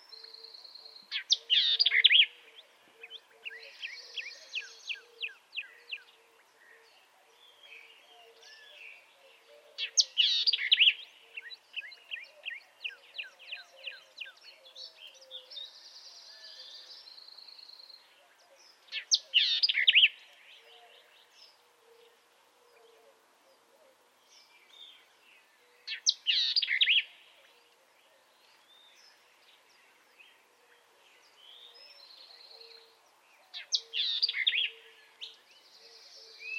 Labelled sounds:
White-eyed Vireo (Vireo griseus)
- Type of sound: song